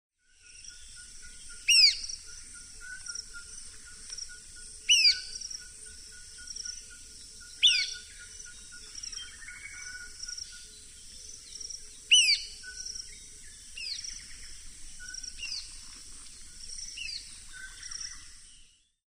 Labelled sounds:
Naked-faced Barbet (Gymnobucco calvus)
- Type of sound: call
- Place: Bobiri Butterfly Reserve, Ghana
- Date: 2022-03-20 08:00